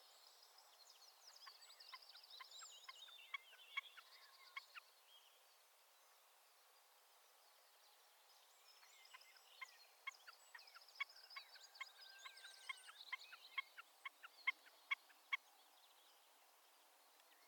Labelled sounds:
Common Snipe (Gallinago gallinago)
- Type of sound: call
- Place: Askö, Västerås, Sweden
- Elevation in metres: 10
- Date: 2015-04-28 06:25
- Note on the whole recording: Irregular calls from a bird on top of a dry tree in an old cutting area. Cold and sunny weather. Aeroplane noise has been filtered